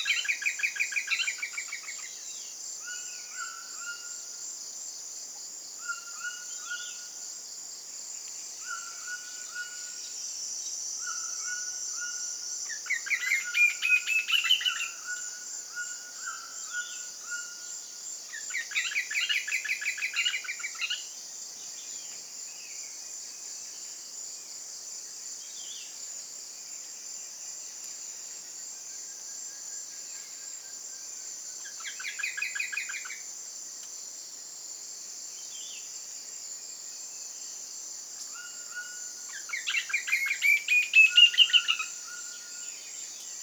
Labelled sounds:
Dusky Antbird (Cercomacroides tyrannina)